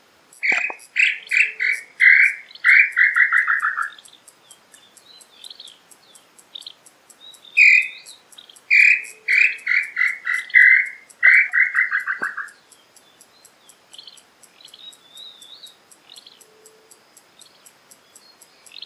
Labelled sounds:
Tataupa Tinamou (Crypturellus tataupa)
- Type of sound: song
- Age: adult
- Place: Euclides da Cunha, Bahia, Brazil
- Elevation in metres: 550
- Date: 2022-01-09 9:39